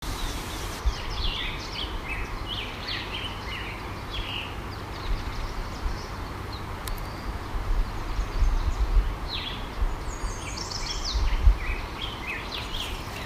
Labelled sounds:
Plumbeous Vireo (Vireo plumbeus)
- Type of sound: song
- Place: Old St Vrain Rd, United States
- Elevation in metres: 1700
- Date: 2017-05-12 08:46